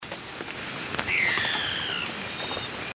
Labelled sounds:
Bicolored Antbird (Gymnopithys bicolor)
- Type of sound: call
- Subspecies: aequatorialis
- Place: Esmeraldas: right bank Rio Santiago, above Estero Pote 7 km E Playa de Oro, Ecuador
- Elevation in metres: 330
- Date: 1999-10-23 08:30